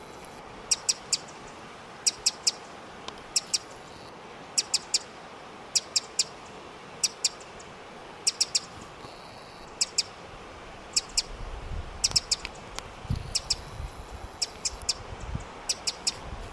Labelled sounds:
Pacific Wren (Troglodytes pacificus)
- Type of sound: call
- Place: Putah Creek, Yolo County, California, United States
- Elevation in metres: 50
- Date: 2013-11-16 10:30